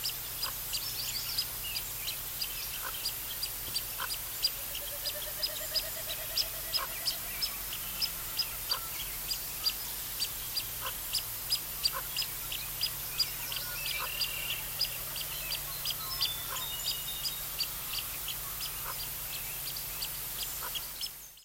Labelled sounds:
Blue-winged Teal (Spatula discors)
- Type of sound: call
- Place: Foam Lake No. 276 (near Leslie), Division No. 10, Saskatchewan, Canada
- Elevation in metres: 550
- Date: 2013-06-21 20:04